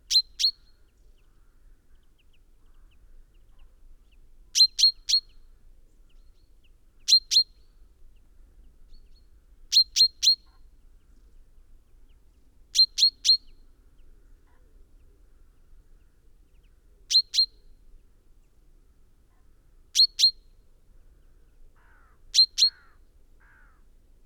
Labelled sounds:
Common Chaffinch (Fringilla coelebs)
- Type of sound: call